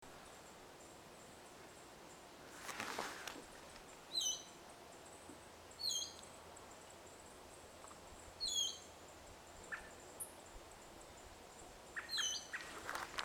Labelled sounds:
Spot-crowned Woodcreeper (Lepidocolaptes affinis)
- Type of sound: call
- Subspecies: affinis
- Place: Carretera al Nor-oeste de Rancho Ebenezer, Departamento de Francisco Morazán, Honduras
- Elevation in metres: 1700
- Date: 2017-07-29 10:30